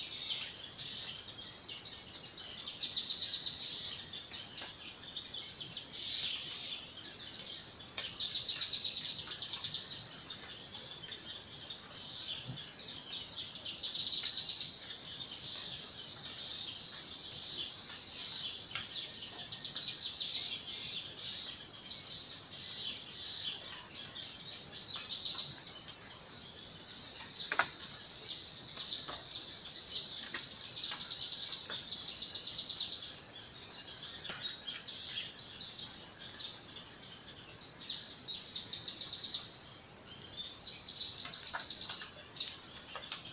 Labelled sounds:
Dot-winged Antwren (Microrhopias quixensis)
- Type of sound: song